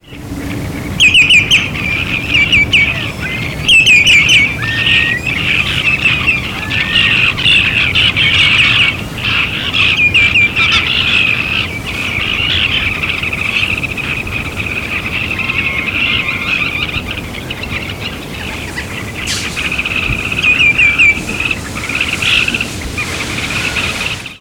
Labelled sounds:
Common Greenshank (Tringa nebularia)
- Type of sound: flight call
- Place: Boardwalk hide, Mai Po Nature Reserve, Hong Kong, China
- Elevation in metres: 0
- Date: 1991-04-08